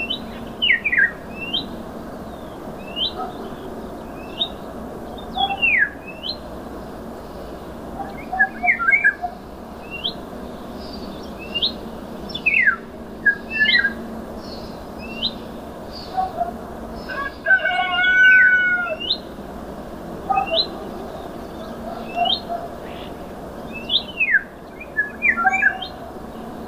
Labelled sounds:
Common Redstart (Phoenicurus phoenicurus)
- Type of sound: call